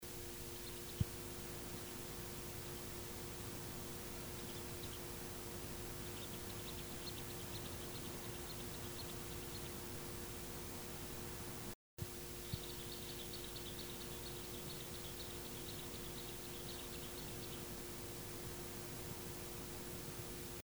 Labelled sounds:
D'Orbigny's Chat-Tyrant (Ochthoeca oenanthoides)
- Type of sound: call
- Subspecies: polionota
- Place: Ancash: Quebrada Pucavado, e-slope Cordillera Blanca, Peru
- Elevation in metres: 4350
- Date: 1987-02-16
- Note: Ref. tape 1A 414-418